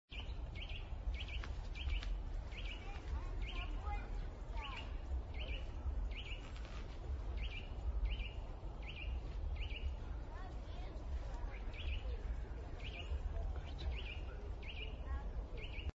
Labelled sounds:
Eurasian Nuthatch (Sitta europaea)
- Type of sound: call
- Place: Filevskiy Park (near Moskva), Moskva, Moscow, Russian Federation
- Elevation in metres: 160
- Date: 2020-01-07 14:00